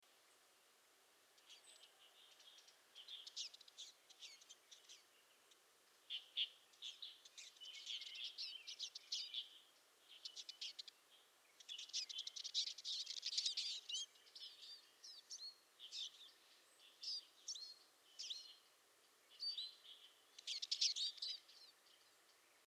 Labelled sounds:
Eurasian Siskin (Spinus spinus)
- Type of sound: call
- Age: adult
- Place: Yexie, Songjiang, Shanghai, China
- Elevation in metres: 0
- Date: 2019-12-14 08:11